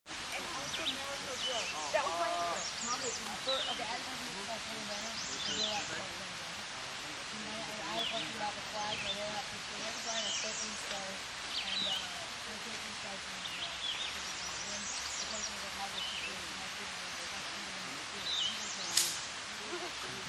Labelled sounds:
Yellow-throated Vireo (Vireo flavifrons)
- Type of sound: song
- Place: Ten Mile River Scout Reservation, Narrowsburg, Tusten, New York, United States
- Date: 2011-05-21 8:30